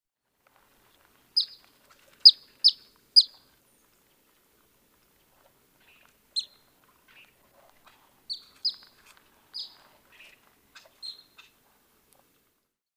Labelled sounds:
Black Phoebe (Sayornis nigricans)
- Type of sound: call
- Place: Peña Blanca Lake, Arizona, United States
- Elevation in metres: 1200
- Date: 2017-12-27 09:24